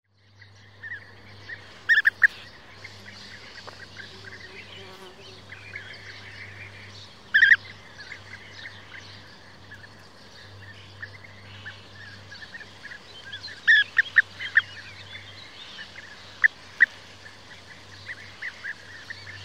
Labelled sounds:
European Bee-eater (Merops apiaster)
- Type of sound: call
- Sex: female
- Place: Albertirsa, Ceglédi, Pest County, Hungary
- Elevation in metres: 150
- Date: 2015-05-21 09:00